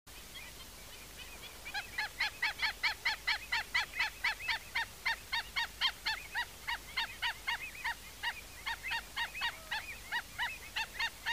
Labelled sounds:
Black-winged Stilt (Himantopus himantopus)
- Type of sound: call
- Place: salinas de bonanza, sanlúcar de barrameda, cádiz, andalucía, Spain
- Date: 2016-08-07